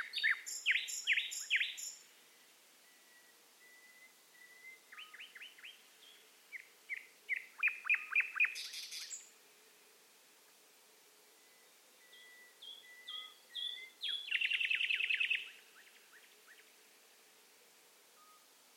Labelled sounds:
Common Nightingale (Luscinia megarhynchos)
- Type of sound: song